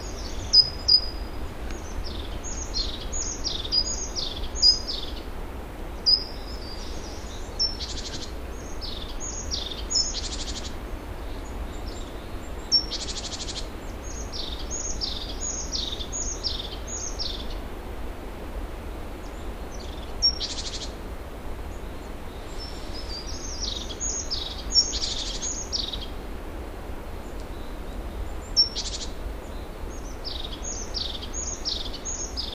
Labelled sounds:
European Crested Tit (Lophophanes cristatus)
- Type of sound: song